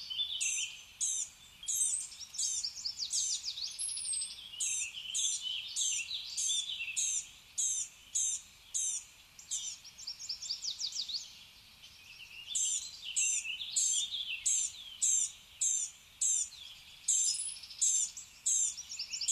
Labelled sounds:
Blue-grey Gnatcatcher (Polioptila caerulea)
- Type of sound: song